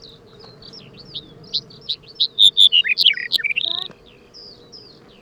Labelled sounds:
Black-headed Bunting (Emberiza melanocephala)
- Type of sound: song
- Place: Arrondissement de Forcalquier (near Brunet), Alpes-de-Haute-Provence, Provence-Alpes-Côte d'Azur, France
- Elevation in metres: 650
- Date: 2021-06-06 18:31